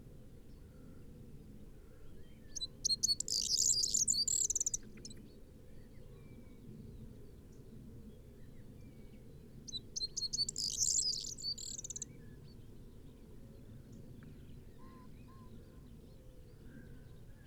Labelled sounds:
Corn Bunting (Emberiza calandra)
- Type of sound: song
- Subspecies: calandra
- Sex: male
- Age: adult
- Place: Ryedale District (near West Lutton), North Yorkshire, England, United Kingdom
- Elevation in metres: 100
- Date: 2022-03-26 06:20